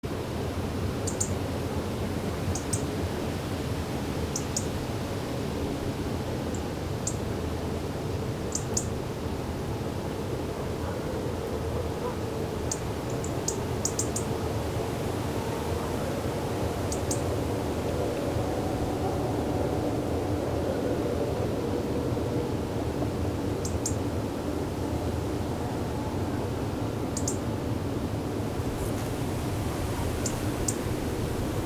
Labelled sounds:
European Robin (Erithacus rubecula)
- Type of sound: alarm call
- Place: Kharabalinskiy rayon, Astrakhanskaya oblast', Russian Federation
- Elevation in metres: -20
- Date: 2016-10-15 08:00